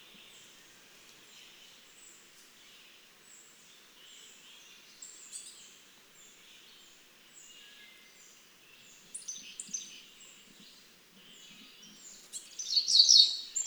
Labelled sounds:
Cerulean Warbler (Setophaga cerulea)
- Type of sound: song